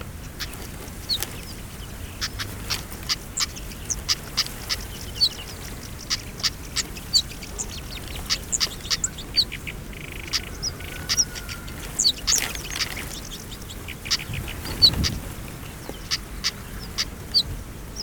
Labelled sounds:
Stejneger's Stonechat (Saxicola stejnegeri)
- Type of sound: alarm call